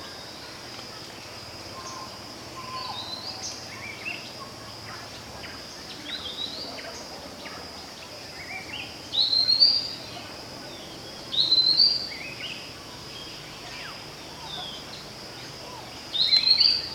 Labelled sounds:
Grey-headed Canary-flycatcher (Culicicapa ceylonensis)
- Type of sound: full song